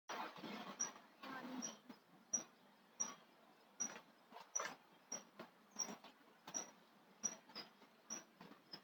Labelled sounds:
Pale-legged Leaf Warbler (Phylloscopus tenellipes)
- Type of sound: call
- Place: Shanghai, Shanghai, China
- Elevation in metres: 0
- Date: 2021-05-01 10:03